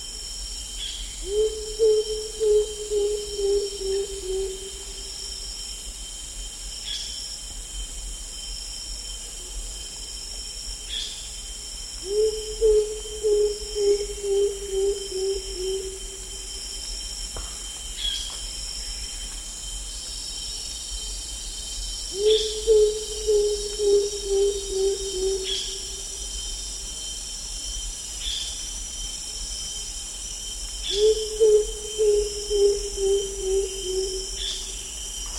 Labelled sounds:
Short-toed Coucal (Centropus rectunguis)
- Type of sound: song